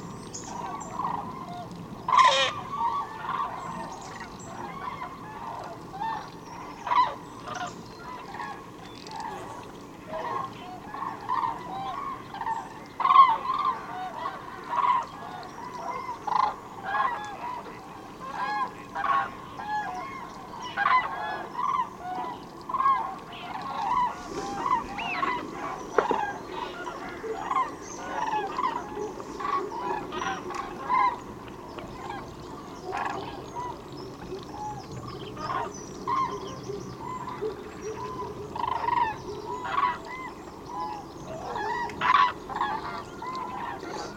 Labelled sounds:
Common Crane (Grus grus)
- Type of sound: call